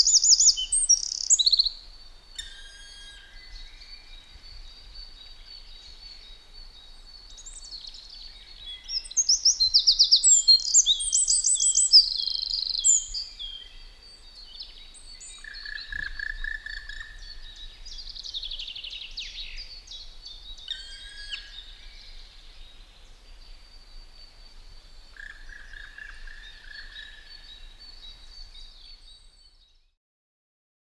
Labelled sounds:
Eurasian Wren (Troglodytes troglodytes)
- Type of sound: song